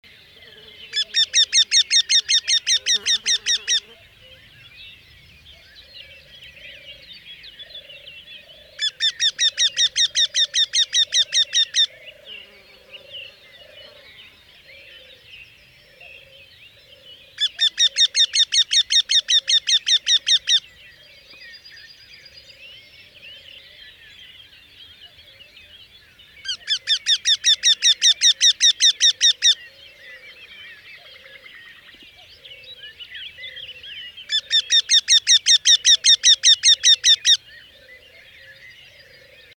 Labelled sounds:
Eurasian Wryneck (Jynx torquilla)
- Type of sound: call
- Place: Noszvaj, Egri, Heves County, Hungary
- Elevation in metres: 360
- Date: 2002-05-12 06:00
- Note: This bird was calling from the top of a small oak (Quercus sp.) tree in a scrubland limestone grassland habitat. The recording was made using an aiwa/hhb DAT recorder with a pair of sennheiser me62 omnidirectional mics in a 20 inch parabolic reflecta. The weather was warm and sunny 15 degrees Celsius